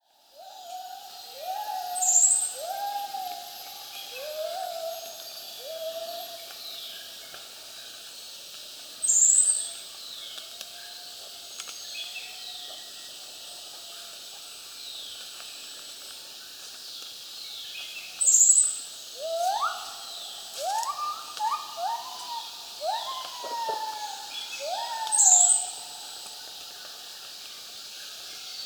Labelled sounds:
Yellow-breasted Flowerpecker (Prionochilus maculatus)
- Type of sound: call, song, chitter, tsweet-tsweet
- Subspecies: septentrionalis
- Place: Tham Jia Substation, Khlong Saeng Wildlife Sanctuary, Suratthani Province, Thailand
- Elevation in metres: 120
- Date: 2016-05-12 07:00